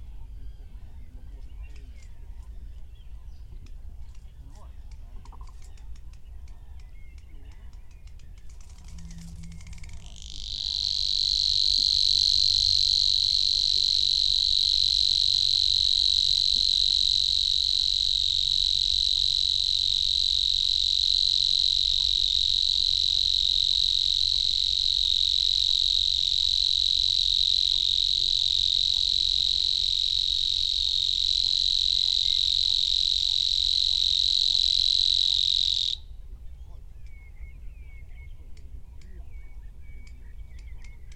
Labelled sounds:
Savi's Warbler (Locustella luscinioides)
- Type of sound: song